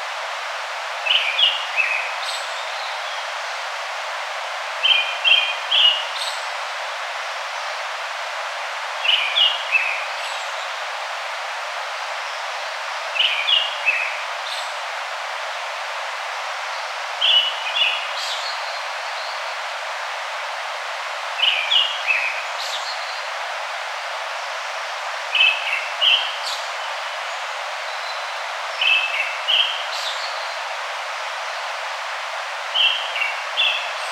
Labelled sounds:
Brown-headed Thrush (Turdus chrysolaus)
- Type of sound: song